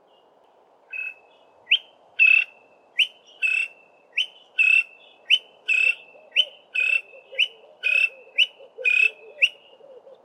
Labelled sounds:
Greater Honeyguide (Indicator indicator)
- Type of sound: song
- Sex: male
- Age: adult
- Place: Makana Local Municipality (near Makhanda), Western District, Eastern Cape, South Africa
- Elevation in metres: 600
- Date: 2022-05-19 10:00
- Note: One clear call sequence of a male Greater Honeyguide calling from clump of Eucalyptus trees in a small valley